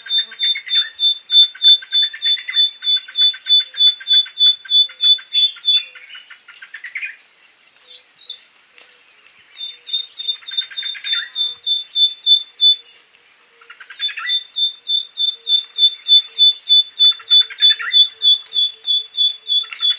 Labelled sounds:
Red-cheeked Wattle-eye (Platysteira blissetti)
- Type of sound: song